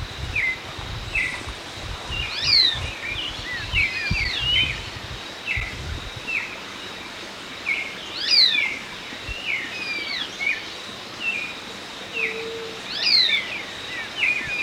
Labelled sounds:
Maranon Spinetail (Synallaxis maranonica)
- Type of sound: call